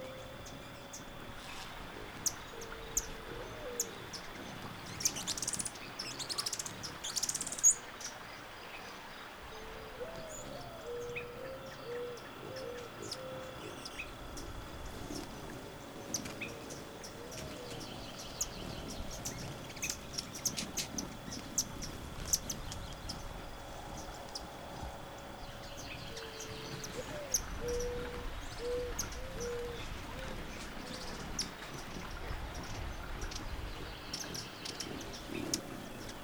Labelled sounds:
Rivoli's Hummingbird (Eugenes fulgens)
- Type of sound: call